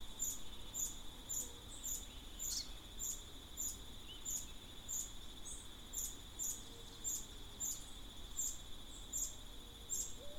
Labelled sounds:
Versicolored Emerald (Chrysuronia versicolor)
- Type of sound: call
- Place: Botucatu, São Paulo, Brazil
- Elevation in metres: 850
- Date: 2018-06-10 10:30